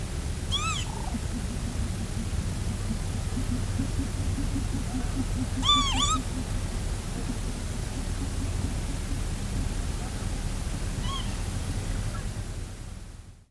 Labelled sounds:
Northern Lapwing (Vanellus vanellus)
- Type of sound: nocturnal flight call
- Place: Brading Marsh (Embankment), Isle of Wight, England, United Kingdom
- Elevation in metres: 0
- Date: 2020-06-23 23:00